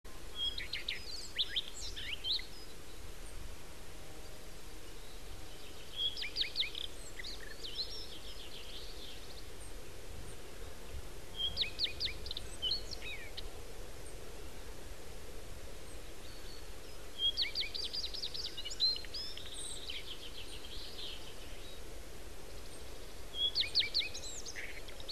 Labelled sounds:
Common Redstart (Phoenicurus phoenicurus)
- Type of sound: song
- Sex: male
- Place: calar de pinar del risco, sierra de segura, jaén, andalucía, Spain
- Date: 2017-04-14
- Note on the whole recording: Grabado en un pinar de alta montaña cerca de la zona límite del arbolado